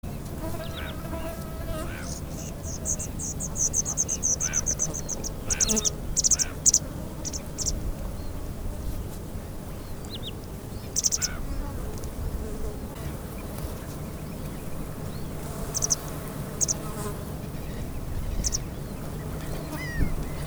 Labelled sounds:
Grey Wagtail (Motacilla cinerea)
- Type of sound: call
- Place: Novocheboksarsk, gorod Novocheboksarsk, Chuvash Republic, Russian Federation
- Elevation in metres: 60
- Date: 2014-07-13 10:00